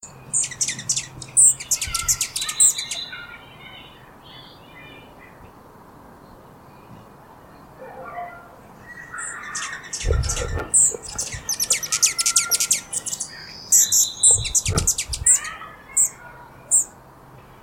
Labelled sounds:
Allen's Hummingbird (Selasphorus sasin)
- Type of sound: alarm call
- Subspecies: sedentarius
- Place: Hidden Hills, CA, United States
- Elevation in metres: 280
- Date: 2018-05-04 19:30